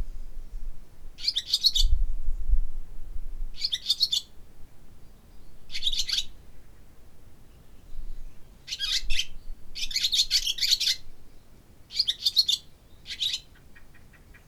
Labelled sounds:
Barn Swallow (Hirundo rustica)
- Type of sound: call